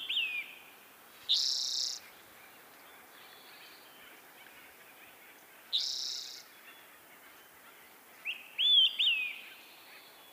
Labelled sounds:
Olive-sided Flycatcher (Contopus cooperi)
- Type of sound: song